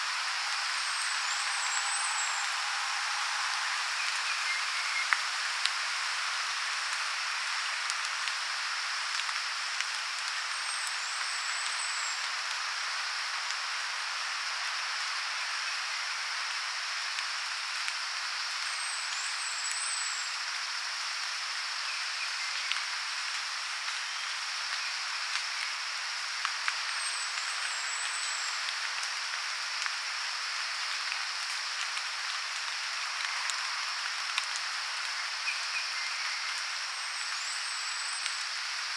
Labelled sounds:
Bicol Ground Warbler (Robsonius sorsogonensis)
- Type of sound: song
- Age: adult
- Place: Santa Maria (near Real), Quezon, Calabarzon, Philippines
- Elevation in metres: 700
- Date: 2023-07-26 15:18
- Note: Same individual as XC824711